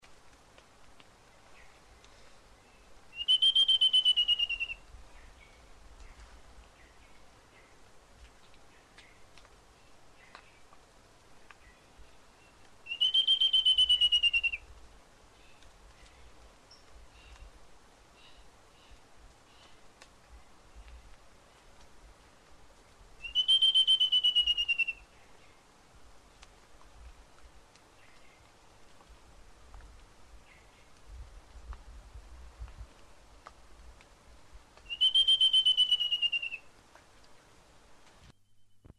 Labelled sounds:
Slaty-crowned Antpitta (Grallaricula nana)
- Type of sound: song
- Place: Reserva Tapichalaca, Valladolid, Zamora-Chinchipe, Ecuador
- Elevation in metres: 2500
- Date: 2005-12-18 07:45